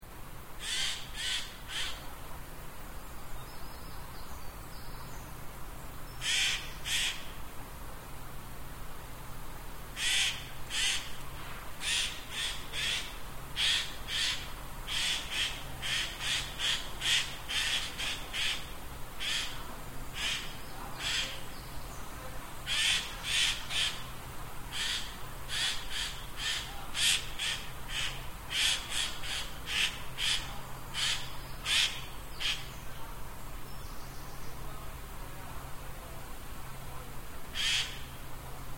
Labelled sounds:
Eurasian Jay (Garrulus glandarius)
- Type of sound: call
- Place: Netherlands Cromvliet, Rijswijk, ZH, Netherlands
- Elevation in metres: -3
- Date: 2009-07-13 12:05